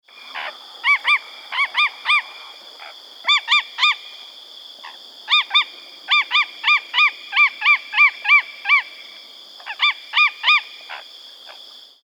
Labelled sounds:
African Jacana (Actophilornis africanus)
- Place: Kasanka National Park, Zambia
- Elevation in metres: 1200
- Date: 2020-06-21
- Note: alarm call?